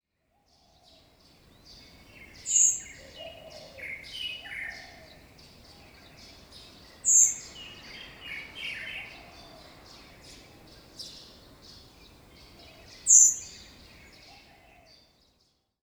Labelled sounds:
Eyebrowed Thrush (Turdus obscurus)
- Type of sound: call
- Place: Tianlin Community, Shanghai, China
- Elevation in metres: 10
- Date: 2023-05-13 04:53